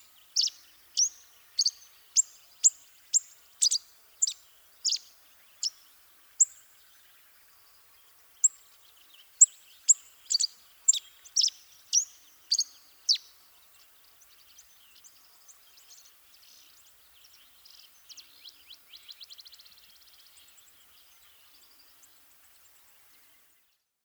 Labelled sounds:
Botteri's Sparrow (Peucaea botterii)
- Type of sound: song